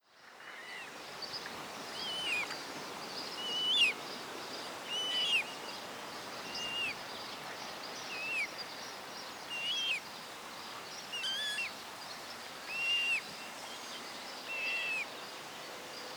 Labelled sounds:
Eurasian Coot (Fulica atra)
- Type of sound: begging call
- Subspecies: atra
- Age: juvenile
- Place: Furnas, S.Miguel, Açores, Portugal
- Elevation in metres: 300
- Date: 2015-07-03 16:00
- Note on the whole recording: A non-flying fledgeling fed by its parents. High-pass filter (1000Hz, 6dB)